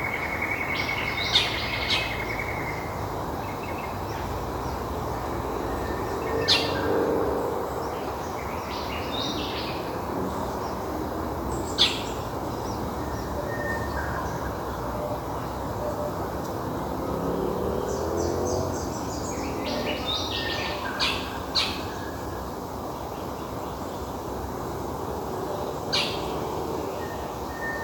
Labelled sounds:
Lewin's Honeyeater (Meliphaga lewinii)
- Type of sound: call